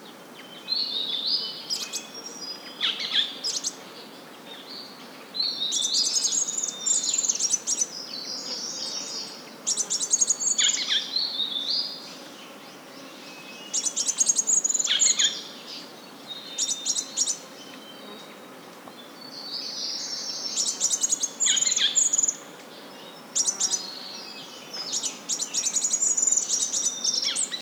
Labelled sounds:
Black-throated Sunbird (Aethopyga saturata)